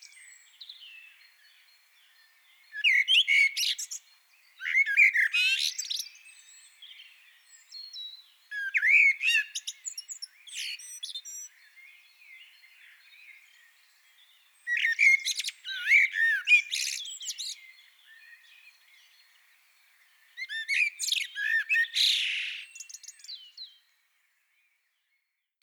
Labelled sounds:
Common Blackbird (Turdus merula)
- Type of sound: dawn song